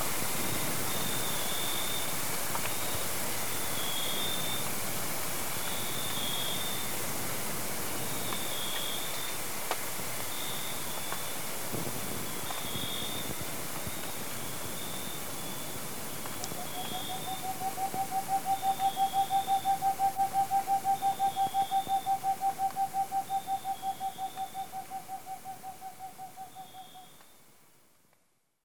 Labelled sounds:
Rufescent Screech Owl (Megascops ingens)
- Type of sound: song